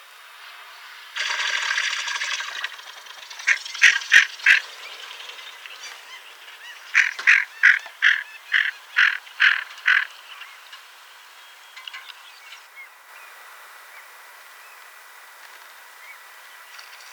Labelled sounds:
Greater Scaup (Aythya marila)
- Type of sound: flight call
- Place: Vågan, Lofoten, Norway
- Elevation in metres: 500
- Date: 2020-05-26 18:00